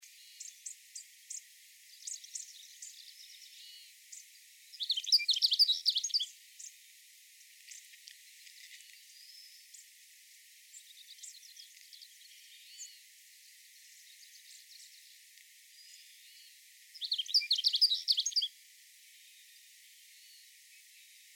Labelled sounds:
Bell's Sparrow (Artemisiospiza belli)
- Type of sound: song
- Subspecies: belli
- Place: Lake Hodges, San Diego, California, United States
- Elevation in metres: 100
- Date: 1995-04-09
- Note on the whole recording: high pass filter on some of the freeway etc noise